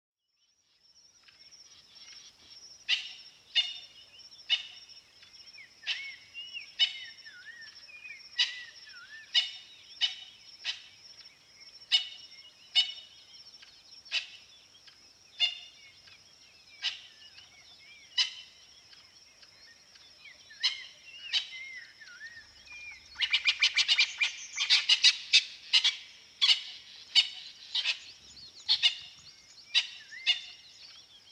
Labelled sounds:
Natal Spurfowl (Pternistis natalensis)
- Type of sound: call
- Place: Manyeleti Game Reserve, South Africa
- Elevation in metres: 360
- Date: 2023-08-30 06:00